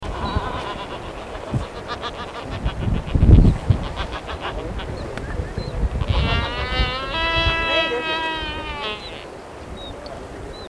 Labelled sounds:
Black-browed Albatross (Thalassarche melanophris)
- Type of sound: call
- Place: West Point, Falkland Islands, United Kingdom
- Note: Previously published on AVoCet as AV7564. Certainty: 100%. ID determined by: seen. GPS: GeoHack. digitized from cassette